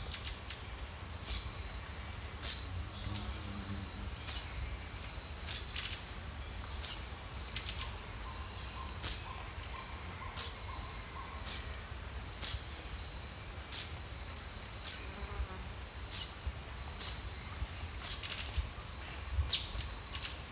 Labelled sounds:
Scarlet-and-white Tanager (Chrysothlypis salmoni)
- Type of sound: duet